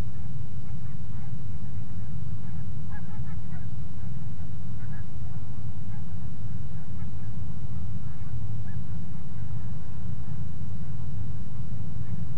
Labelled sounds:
Barnacle Goose (Branta leucopsis)
- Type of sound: flight call